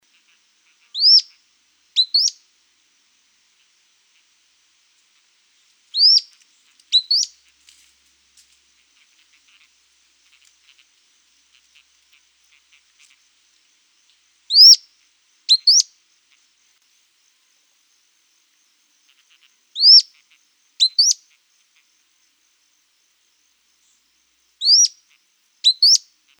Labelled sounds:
Grey-bellied Spinetail (Synallaxis cinerascens)
- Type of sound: song
- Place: Serra do Mar State Park. Santa Virgínia, Brazil
- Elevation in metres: 900
- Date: 2001-08-27 12:48
- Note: montane forest - in undergrowth beside trail